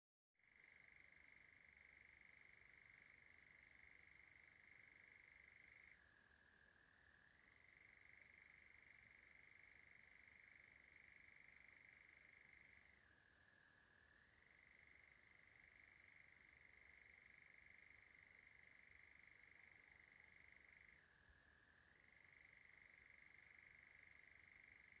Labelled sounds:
European Nightjar (Caprimulgus europaeus)
- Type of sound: song
- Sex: male
- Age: adult
- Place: Acri, Province of Cosenza, Calabria, Italy
- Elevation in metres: 1200
- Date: 2021-06-24 23:10